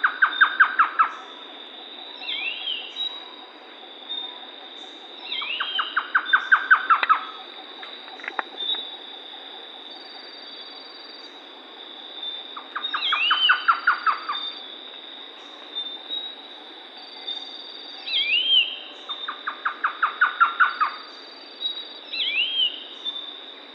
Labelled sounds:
Orange-breasted Trogon (Harpactes oreskios)
- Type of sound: song